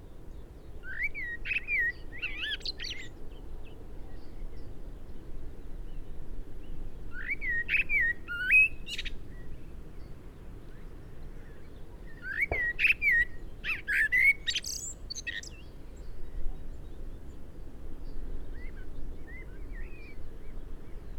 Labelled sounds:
Common Blackbird (Turdus merula)
- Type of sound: song